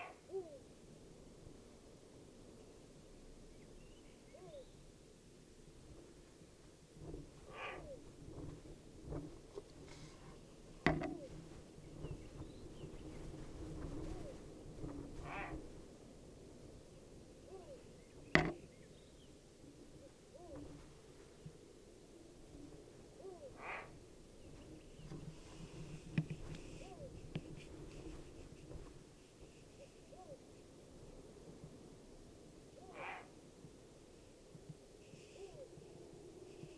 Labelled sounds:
Pharaoh Eagle-Owl (Bubo ascalaphus)